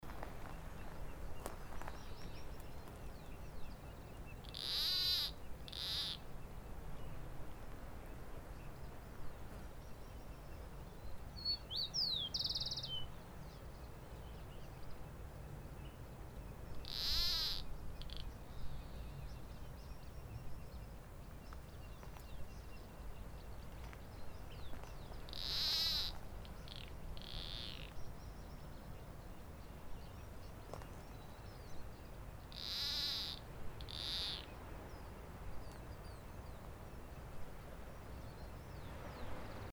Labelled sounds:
White-tipped Plantcutter (Phytotoma rutila)
- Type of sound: song
- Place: Estancia La Malvina, Santa Rosa, Capital, La Pampa, Argentina
- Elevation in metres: 70
- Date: 2011-11-12